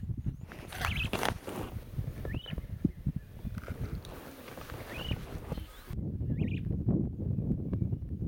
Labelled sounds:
Lesser Blue-eared Starling (Lamprotornis chloropterus)
- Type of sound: call
- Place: Kongelai Escarpment, Kenya
- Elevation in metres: 1900
- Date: 2023-04-11 08:30